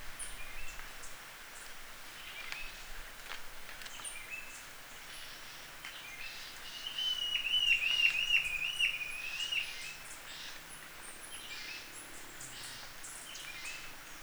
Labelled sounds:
Brown-billed Scythebill (Campylorhamphus pusillus)
- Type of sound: song